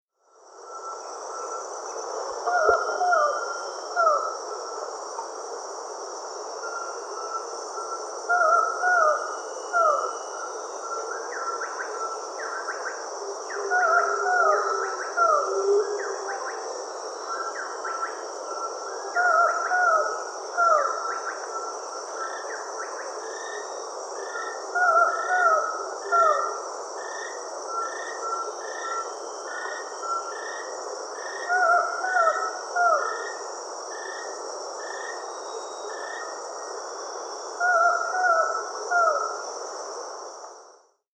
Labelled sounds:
Buckley's Forest Falcon (Micrastur buckleyi)
- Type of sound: song
- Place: Peruvian side of R’o Javar’ near Reserva Natural Palmar’, Loreto, Peru
- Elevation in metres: 50
- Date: 2010-08-06 17:30